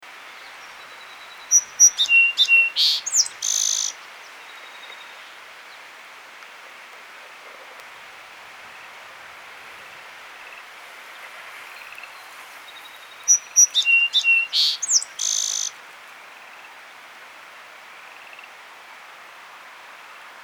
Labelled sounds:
Song Sparrow (Melospiza melodia)
- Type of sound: song
- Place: Yampa River Botanic Park, Routt Co, Colorado, United States
- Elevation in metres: 2100
- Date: 2015-04-25 09:55